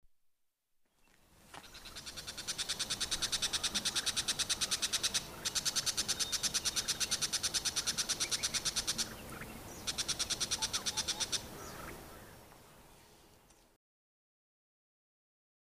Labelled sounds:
Brown Shrike (Lanius cristatus)
- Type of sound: alarm call
- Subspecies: cristatus
- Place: Tea Plantations near Munnar, Kerala, India
- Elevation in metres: 1600
- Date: 2006-02-11 08:00